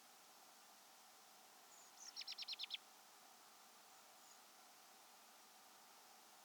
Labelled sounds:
Common Blackbird (Turdus merula)
- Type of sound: nocturnal flight call
- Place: Panazol, Haute-Vienne, Nouvelle-Aquitaine, France
- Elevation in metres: 300
- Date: 2020-10-18 03:53